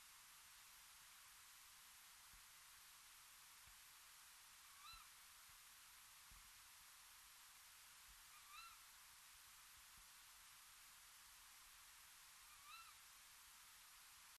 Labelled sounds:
Tawny Owl (Strix aluco)
- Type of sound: call